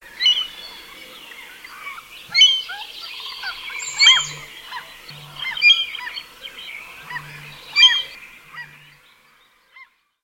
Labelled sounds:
Common Gull (Larus canus)
- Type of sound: call
- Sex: female
- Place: Leivonmäki, Joutsa, Central Finland, Finland
- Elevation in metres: 130
- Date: 2009-05-15 07:00